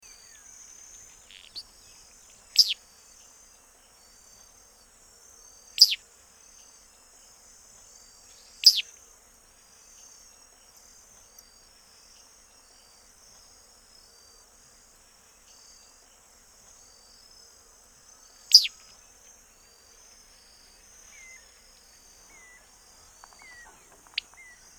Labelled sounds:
Black-backed Water Tyrant (Fluvicola albiventer)
- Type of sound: call, song
- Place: Pousada Piuval, Transpantaneira km 12, MT, Brazil
- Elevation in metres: 120
- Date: 2012-10-11 10:10
- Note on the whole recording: natural vocalizations; songs from a male bird in flight display, and calls while perched. During the song the bird would give the quiet, manakin-like note in a short hop into the air, then the louder notes while perched. The bird spent nearly all of its time in dense water hyacinth immediately adjacent to dense thickets at the edge of a large, shallow lake